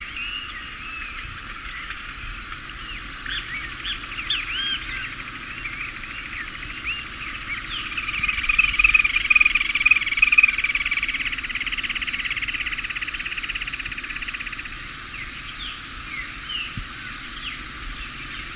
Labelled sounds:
Red-and-white Crake (Laterallus leucopyrrhus)
- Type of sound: song
- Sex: female, male
- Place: Estação Ecológica de Bananal, Bananal, São Paulo, Brazil
- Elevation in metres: 1400
- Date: 2012-09-08 17:50